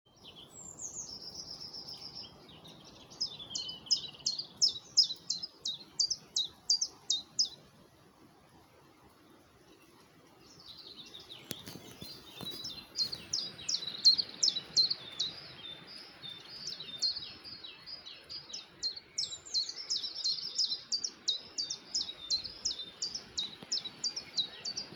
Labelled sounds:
Common Chiffchaff (Phylloscopus collybita)
- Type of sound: song
- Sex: male
- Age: adult
- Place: Arrondissement de Chartres (near Saint-Prest), Eure-et-Loir, Centre-Val de Loire, France
- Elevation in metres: 140
- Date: 2021-04-06 15:41